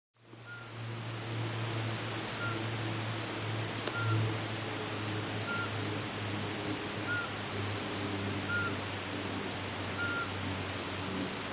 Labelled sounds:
Eurasian Pygmy Owl (Glaucidium passerinum)
- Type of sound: call, song, song first, then calls
- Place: Rothaargebirge north of Bad Berleburg, Germany
- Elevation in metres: 550
- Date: 2010-08-07 21:05